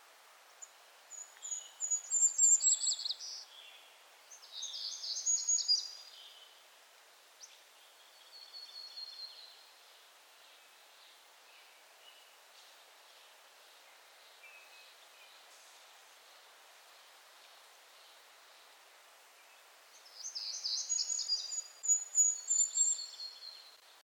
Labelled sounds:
Golden-crowned Kinglet (Regulus satrapa)
- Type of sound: song